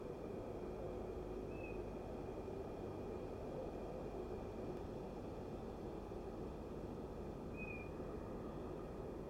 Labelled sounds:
European Golden Plover (Pluvialis apricaria)
- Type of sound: nocturnal flight call
- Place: Plaça Vila VNG - Catalunya, Spain
- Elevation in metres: 20
- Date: 2020-02-11 22:23